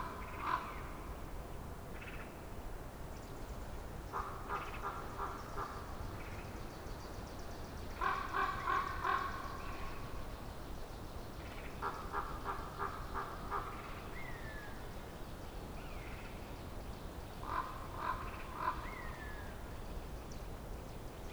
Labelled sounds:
Northern Raven (Corvus corax)
- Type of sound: call